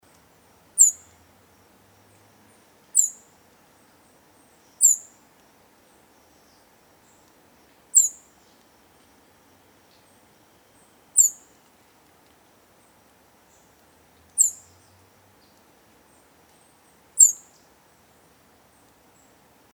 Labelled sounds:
Brassy-breasted Tanager (Tangara desmaresti)
- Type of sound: call
- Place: Brazil Ubatuba, SP. Fazenda Angelim, Brazil
- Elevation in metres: 30
- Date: 2002-06-10 10:21